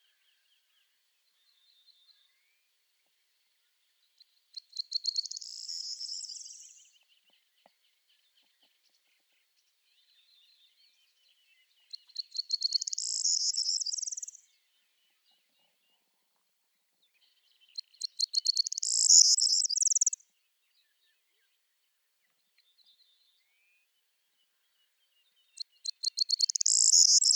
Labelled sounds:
Corn Bunting (Emberiza calandra)
- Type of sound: song